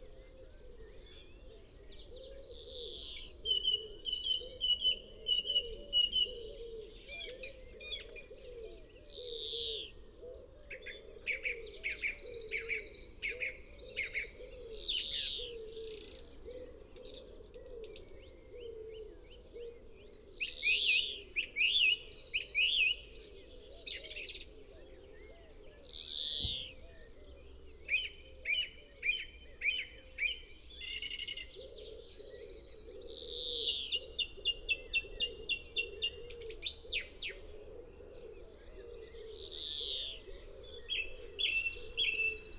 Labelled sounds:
European Greenfinch (Chloris chloris)
- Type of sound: call